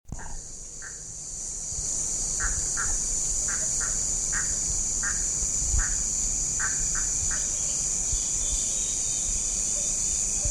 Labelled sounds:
White-mantled Barbet (Capito hypoleucus)
- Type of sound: call
- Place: Estación La Pradera (parte alta), Colombia
- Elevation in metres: 1460
- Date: 2001-07-20